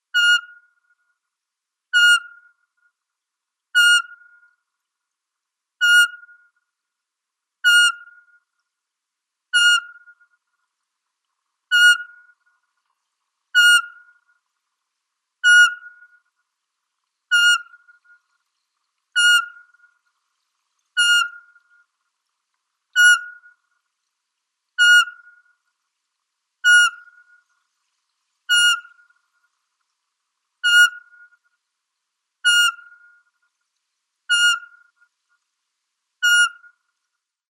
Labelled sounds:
Eurasian Pygmy Owl (Glaucidium passerinum)
- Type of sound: song